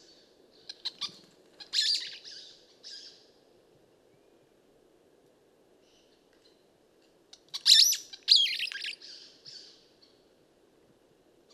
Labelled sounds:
Sulphur-bellied Flycatcher (Myiodynastes luteiventris)
- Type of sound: call